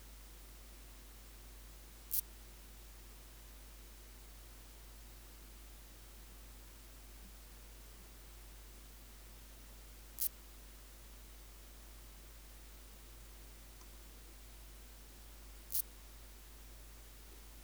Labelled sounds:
Bei-Bienko's Bush-cricket (Yersinella beybienkoi)
- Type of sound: calling song